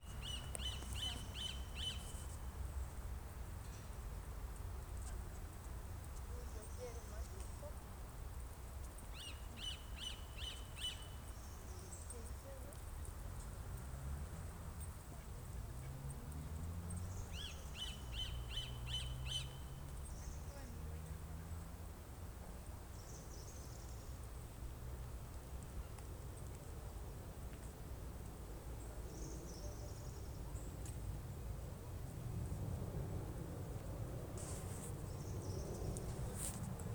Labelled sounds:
Roadside Hawk (Rupornis magnirostris)
- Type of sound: call
- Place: Bogotá, Bogotá, Colombia
- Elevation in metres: 2600
- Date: 2020-01-01 08:41